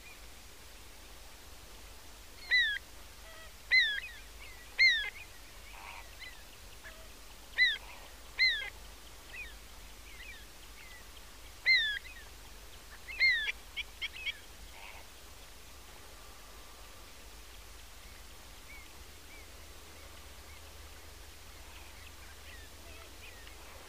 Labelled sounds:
Pied Avocet (Recurvirostra avosetta)
- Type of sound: call